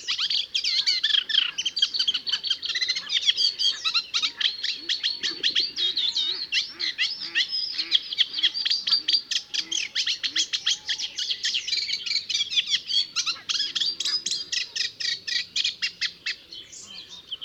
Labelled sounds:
Eurasian Reed Warbler (Acrocephalus scirpaceus)
- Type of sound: Song